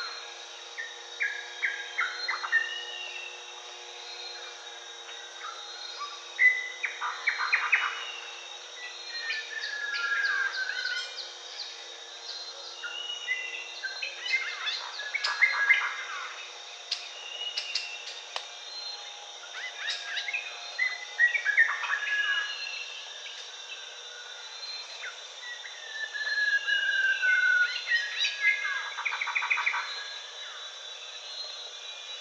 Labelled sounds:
Red-tailed Bristlebill (Bleda syndactylus)
- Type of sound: song